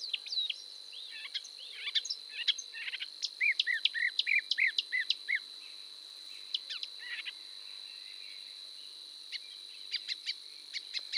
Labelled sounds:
Marsh Warbler (Acrocephalus palustris)
- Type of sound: song